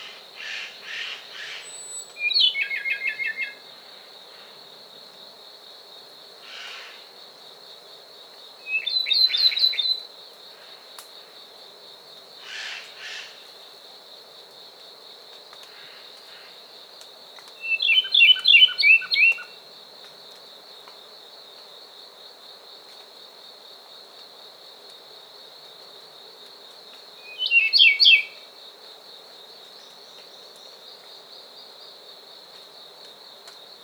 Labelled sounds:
Ryukyu Robin (Larvivora komadori)
- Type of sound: song